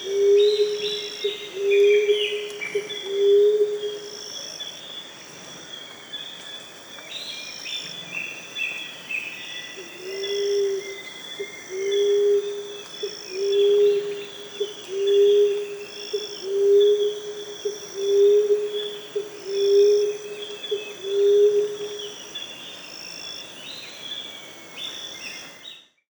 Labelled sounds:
Common Emerald Dove (Chalcophaps indica)
- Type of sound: song